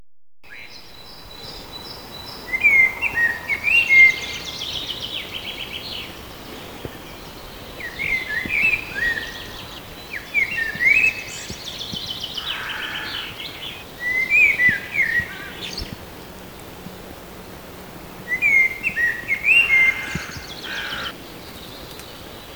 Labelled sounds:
Common Blackbird (Turdus merula)
- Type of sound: song
- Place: Enebakk, Akershus, Norway
- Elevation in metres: 140
- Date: 2017-05-25 04:30
- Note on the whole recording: The file is edited, but the intervalls / rythm in the song is not significantly altered ... at least I think. Bird is sitting High up in tall tree either birch or spruce, wich are the main species in this forest. The site is at the border of the forest nexy to our residental lot. The bird has been sitting there for several weeks, keeping on almost 24/7, it some times get answers from at least one more of its kind, further away